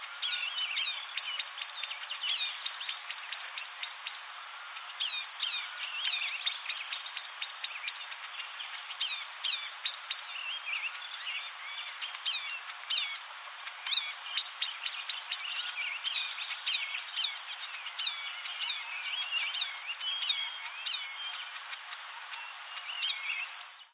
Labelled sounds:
Lazy Cisticola (Cisticola aberrans)
- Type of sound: call
- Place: Bathurst, Eastern Cape, South Africa
- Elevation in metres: 240
- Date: 2015-11-12 14:25